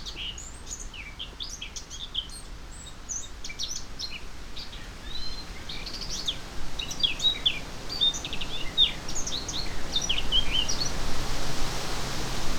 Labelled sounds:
Eurasian Blackcap (Sylvia atricapilla)